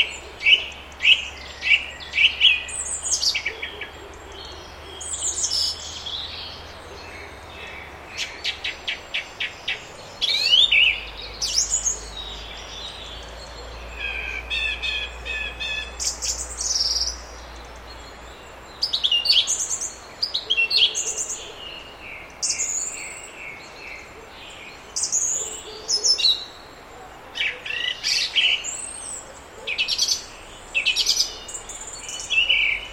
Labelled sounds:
Song Thrush (Turdus philomelos)
- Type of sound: song